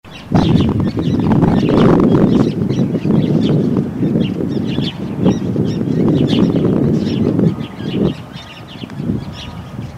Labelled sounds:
Masked Woodswallow (Artamus personatus)
- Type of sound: call
- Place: Gunpowder, Mount Isa City, Queensland, Australia
- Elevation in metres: 420
- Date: 2015-07-15 10:00